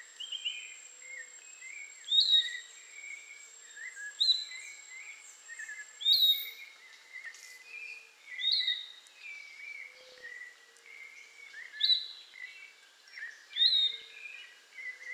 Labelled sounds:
Hauxwell's Thrush (Turdus hauxwelli)